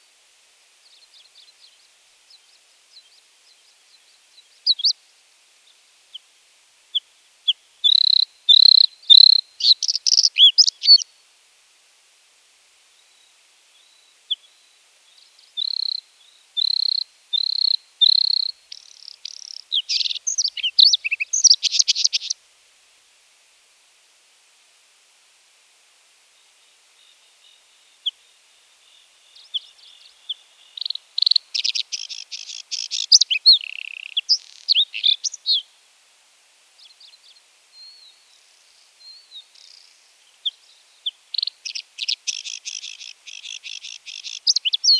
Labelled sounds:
Bluethroat (Luscinia svecica)
- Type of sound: song